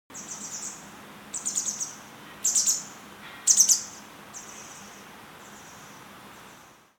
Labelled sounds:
Grey Wagtail (Motacilla cinerea)
- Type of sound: flight call
- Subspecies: cinerea
- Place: Bromley-by-Bow, London, United Kingdom
- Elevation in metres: 10
- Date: 2009-10-30 07:30